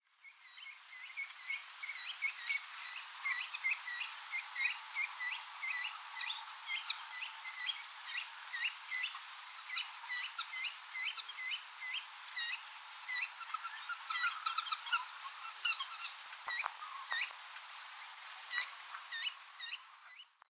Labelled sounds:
Chestnut Munia (Lonchura atricapilla)
- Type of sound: song
- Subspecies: sinensis
- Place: Chui Chak Paddyfields, Perak, Malaysia
- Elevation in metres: 20
- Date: 2024-01-06 12:00